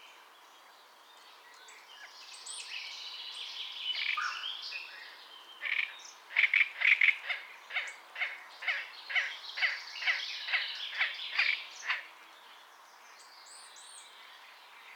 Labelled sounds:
Great Reed Warbler (Acrocephalus arundinaceus)